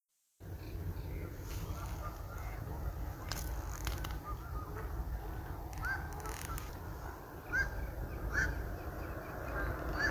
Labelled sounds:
Black-crowned Night Heron (Nycticorax nycticorax)
- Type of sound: flight call, nocturnal flight call
- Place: Bembridge Ponds, Isle of Wight, England, United Kingdom
- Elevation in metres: 0
- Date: 2023-05-17 21:31
- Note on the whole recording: At dusk. Came in from the west, pretty much right over me, continued east towards the ponds